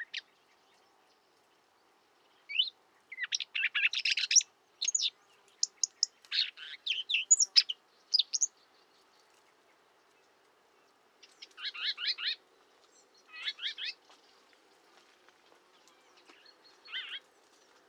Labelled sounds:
Common Whitethroat (Curruca communis)